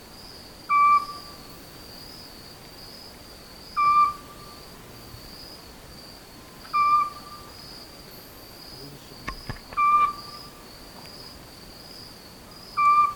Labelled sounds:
Eurasian Scops Owl (Otus scops)
- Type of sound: song
- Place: Kanion Uvac, Municipality of Sjenica (near Družiniće), Serbia
- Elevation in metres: 1100
- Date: 2019-06-29 21:30
- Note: owl was seen the day before in the evening